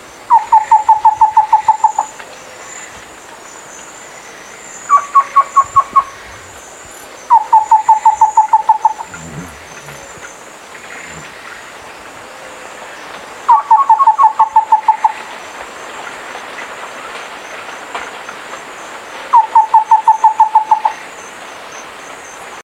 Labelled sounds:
Cocha Antshrike (Thamnophilus praecox)